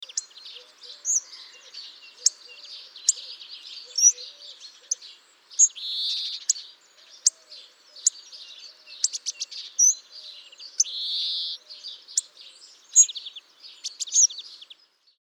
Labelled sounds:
Hawfinch (Coccothraustes coccothraustes)
- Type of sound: call
- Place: Til-Châtel, Côte-d'Or, Burgundy, France
- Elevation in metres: 260
- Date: 2018-03-11 13:00